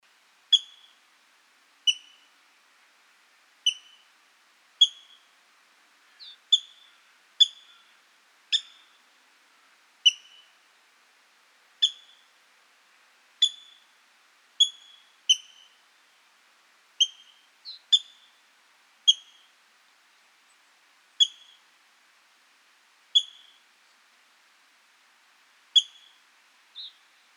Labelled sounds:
Water Rail (Rallus aquaticus)
- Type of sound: call
- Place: Kristalbad, Netherlands
- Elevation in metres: 20
- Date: 2013-01-03 14:30